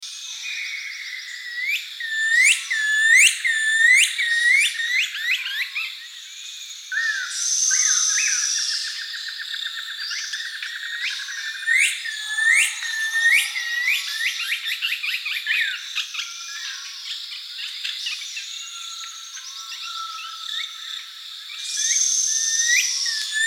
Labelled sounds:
Northern Barred Woodcreeper (Dendrocolaptes sanctithomae)
- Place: Santa Rosa National Park, Costa Rica
- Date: 2006-05-01